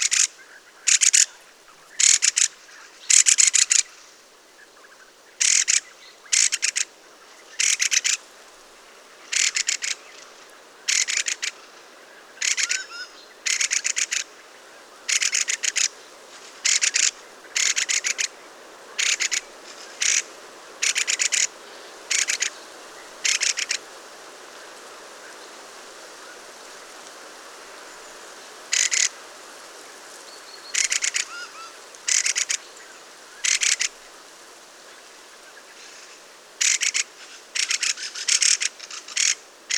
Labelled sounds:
Mistle Thrush (Turdus viscivorus)
- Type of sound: call